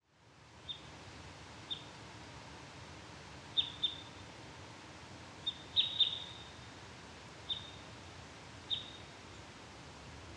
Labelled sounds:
Parrot Crossbill (Loxia pytyopsittacus)
- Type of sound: flight call
- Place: Kåddis, Umeå, Västerbottens län, Sweden
- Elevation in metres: 60
- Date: 2023-07-31 08:00
- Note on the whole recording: SNR 31dB (ISO/ITU). Call type N21